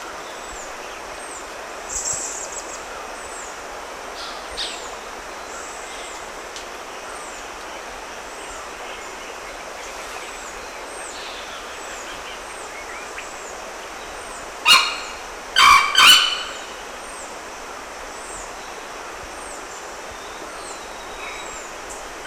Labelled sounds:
Sri Lanka Junglefowl (Gallus lafayettii)
- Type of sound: song